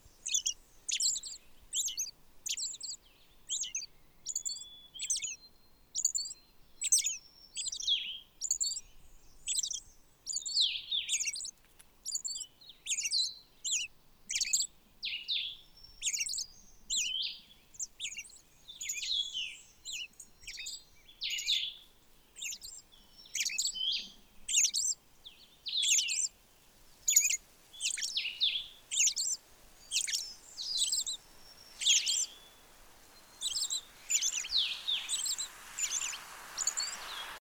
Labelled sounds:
American Robin (Turdus migratorius)
- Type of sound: song